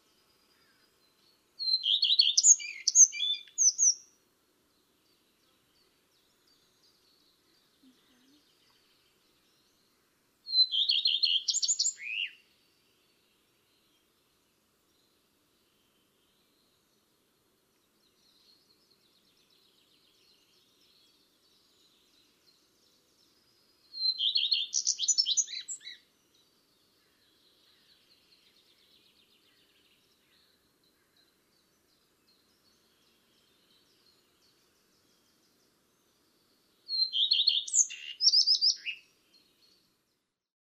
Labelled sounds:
Common Redstart (Phoenicurus phoenicurus)
- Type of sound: song